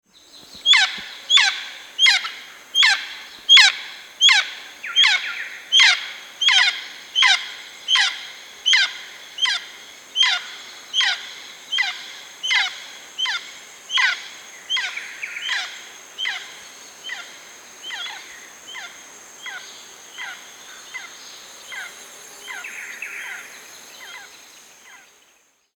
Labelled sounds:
Orange-winged Amazon (Amazona amazonica)
- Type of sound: flight call
- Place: Ouanary aircraft and digue, French Guiana
- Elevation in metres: 2
- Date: 2010-03-11